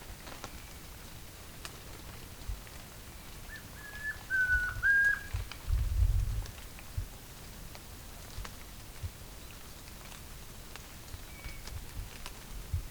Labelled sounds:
Chestnut-crowned Antpitta (Grallaria ruficapilla)
- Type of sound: song